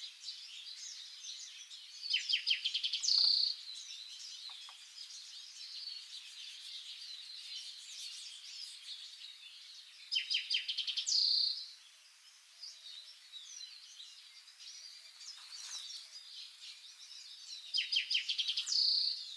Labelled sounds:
Spotted Towhee (Pipilo maculatus)
- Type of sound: song